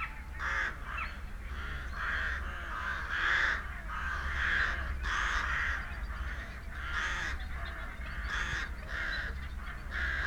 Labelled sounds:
Rook (Corvus frugilegus)